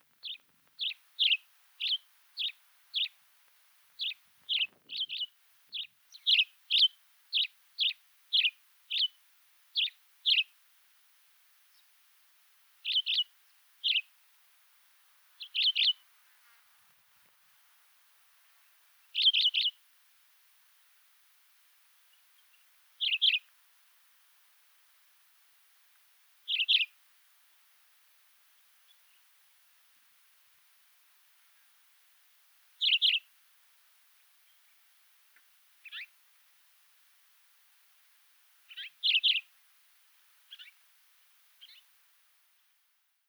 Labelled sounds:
Sahel Bush Sparrow (Gymnoris dentata)